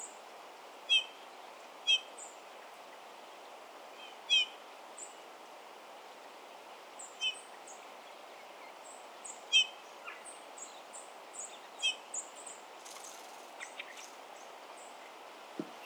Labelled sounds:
Eurasian Bullfinch (Pyrrhula pyrrhula)
- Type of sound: call
- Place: Baggböle, Umeå, Västerbottens län, Sweden
- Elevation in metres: 10
- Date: 2017-10-23 13:00